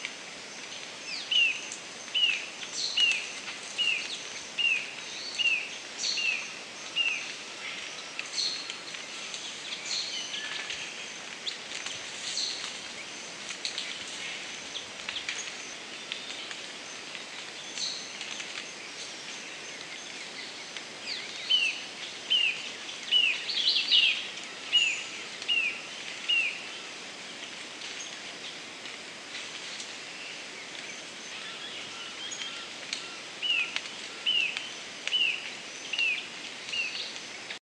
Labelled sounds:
Sclater's Antwren (Myrmotherula sclateri)
- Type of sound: song